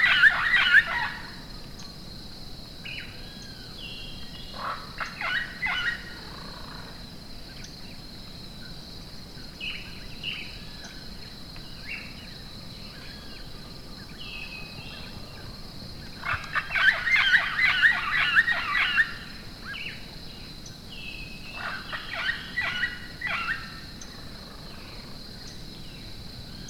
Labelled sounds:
Red-tailed Amazon (Amazona brasiliensis)
- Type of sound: call